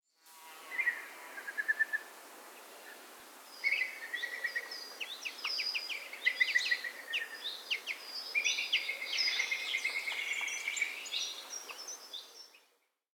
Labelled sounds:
Booted Eagle (Hieraaetus pennatus)
- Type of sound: call
- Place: Sierra de Cazorla Comarca (near Cazorla), Jaén, Andalucía, Spain
- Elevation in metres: 1400
- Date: 2018-04-17 09:00